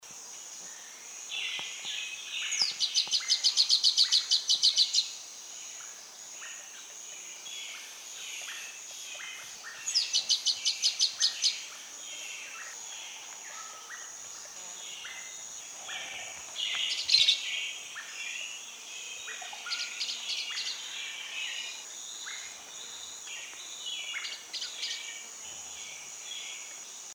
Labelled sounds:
Social Flycatcher (Myiozetetes similis)
- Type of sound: call, song
- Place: Rio Chandless, Parque Estadual Chandless, Manoel Urbano, Acre, Brazil
- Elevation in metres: 190
- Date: 2008-02-15 15:00
- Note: DCB 600-6